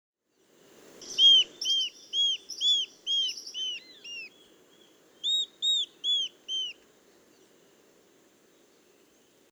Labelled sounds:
Pale-tipped Inezia (Inezia caudata)
- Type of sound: duet
- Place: Weg naar Zee, Paramaribo, Suriname
- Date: 2016-03-14